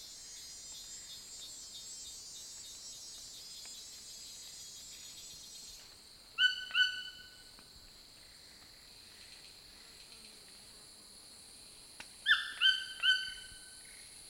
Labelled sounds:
White-throated Toucan (Ramphastos tucanus)